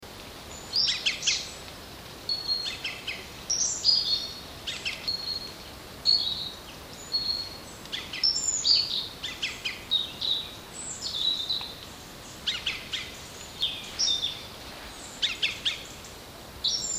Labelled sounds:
European Green Woodpecker (Picus viridis)
- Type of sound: call
- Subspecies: viridis
- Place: Biscarrosse, Landes, Aquitaine, France
- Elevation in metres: 20
- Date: 2013-10-16 12:00
- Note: The woodpecker was calling from tall pine trees near a lake. The European Robin was singing loudly on the side of the track. Aquatic vegetation and pine forest between two lakes